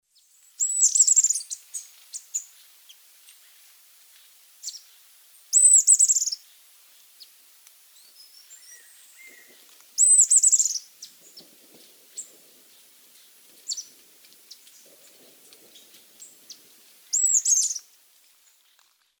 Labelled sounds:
Ashy-headed Tyrannulet (Phyllomyias cinereiceps)
- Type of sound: song
- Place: Napo: 'Cabañas San Isidro', 1-2 km SW Cosanga, Ecuador
- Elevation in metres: 2050